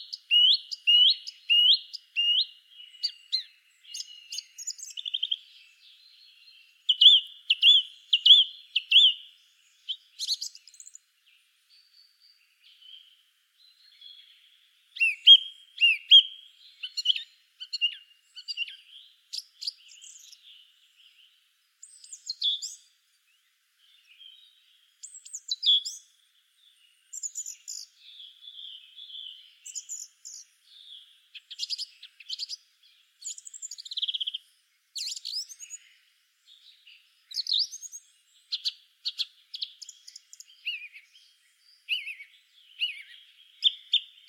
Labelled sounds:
Song Thrush (Turdus philomelos)
- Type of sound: song